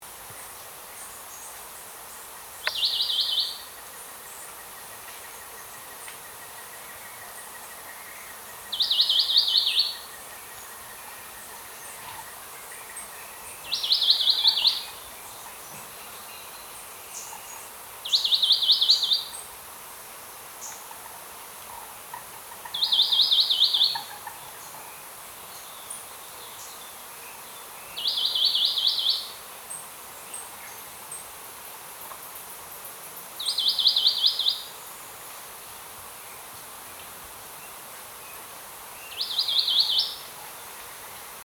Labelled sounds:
Jamaican Vireo (Vireo modestus)
- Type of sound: song
- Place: Green Castle Estate House, Robins Bay, Saint Mary Parish, Jamaica
- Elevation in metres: 120
- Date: 2022-01-24 11:00
- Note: About 20m away in rainforest